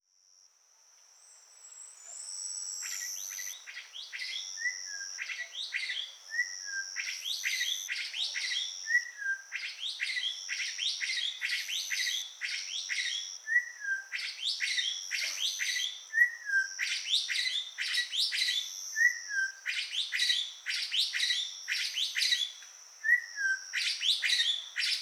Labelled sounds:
Philippine Fairy-bluebird (Irena cyanogastra)
- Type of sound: call, subsong
- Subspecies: cyanogastra
- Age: adult
- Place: Real, Quezon, Calabarzon, Philippines
- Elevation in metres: 650
- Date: 2023-07-01 11:00